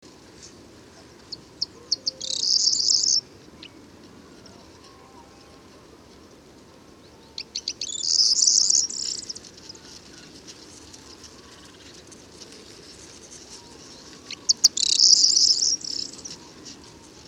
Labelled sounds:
Corn Bunting (Emberiza calandra)
- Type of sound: song
- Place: Arles, Bouches-du-Rhône, Provence-Alpes-Côte d'Azur, France
- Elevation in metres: 0
- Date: 2020-01-03 10:30